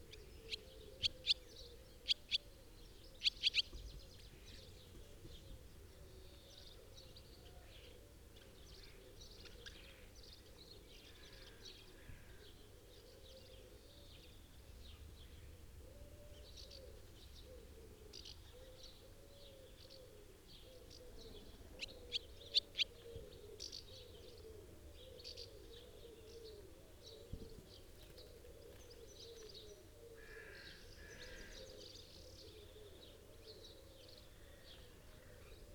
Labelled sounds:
Barn Swallow (Hirundo rustica)